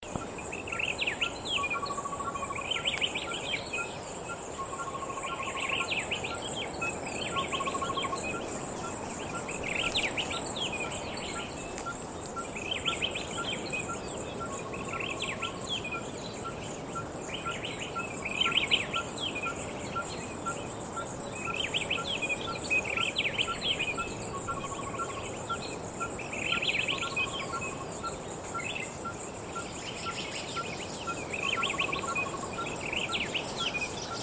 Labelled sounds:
Red-fronted Tinkerbird (Pogoniulus pusillus)
- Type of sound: song
- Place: Sandarusi House, Tiwi, Kwale, South Coast, Kenya
- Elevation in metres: 10
- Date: 2012-10-25 15:00
- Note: Bird photographed - uploaded to African Bird Image Database. Two birds calling with different pitches. Quiet common in the coastal thickets